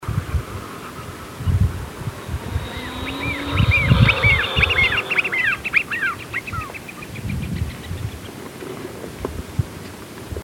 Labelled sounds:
Jameson's Snipe (Gallinago jamesoni)
- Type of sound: song
- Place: Cotopaxi: Lagunas de Anteojos, Ecuador
- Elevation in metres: 4000
- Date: 1991-01-07 5:00